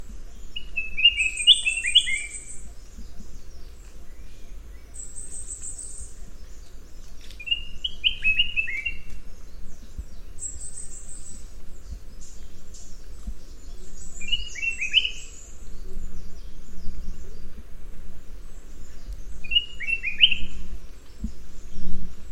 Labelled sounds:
Flame-throated Bulbul (Rubigula gularis)
- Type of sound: call
- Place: Khotigao, Uttara Kannada, Goa, India
- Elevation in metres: 110
- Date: 2009-02-26 07:00